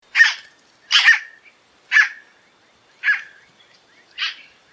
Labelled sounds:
Scarlet-throated Tanager (Compsothraupis loricata)
- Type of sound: flight call, song
- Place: Sítio Pau Preto, Potengi-CE, Ceará, Brazil
- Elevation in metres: 550
- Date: 2019-01-06 16:57